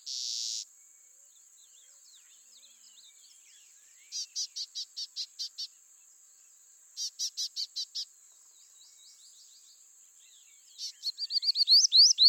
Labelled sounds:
Cinnamon-rumped Seedeater (Sporophila torqueola)
- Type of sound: song